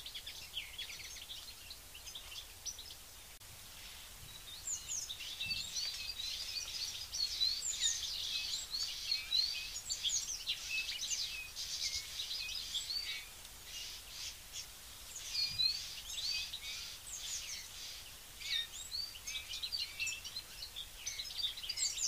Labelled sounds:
Common Linnet (Linaria cannabina)